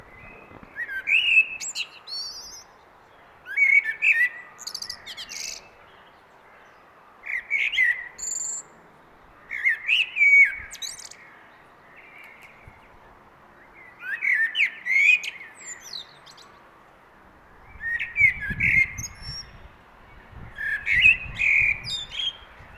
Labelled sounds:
Common Blackbird (Turdus merula)
- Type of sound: song
- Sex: male
- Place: Kreisfreie Stadt Speyer (near Speyer), Karlsruhe, Rheinland-Pfalz, Germany
- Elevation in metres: 100
- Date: 2021-06-12 18:19